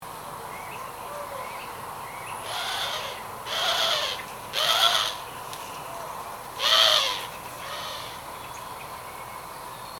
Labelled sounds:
Eurasian Collared Dove (Streptopelia decaocto)
- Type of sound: call, flight call
- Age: adult
- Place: LCR 2021 Yuma field house, Yuma County, Arizona, United States
- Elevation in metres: 60
- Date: 2021-04-15 06:30
- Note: Two birds chasing in flight, presumer male and female, about 5m away